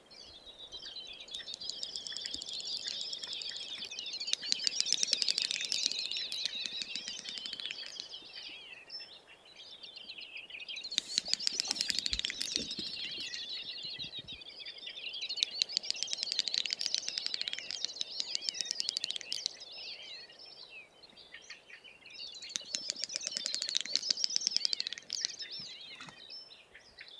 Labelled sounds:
Great Snipe (Gallinago media)
- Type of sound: lekking display male